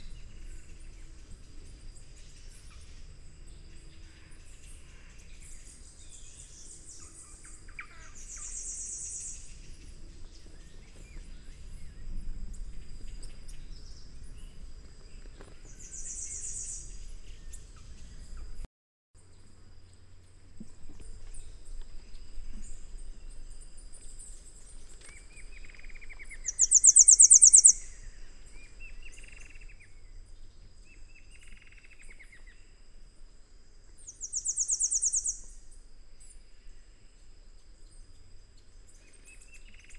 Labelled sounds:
Temminck's Seedeater (Sporophila falcirostris)
- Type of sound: song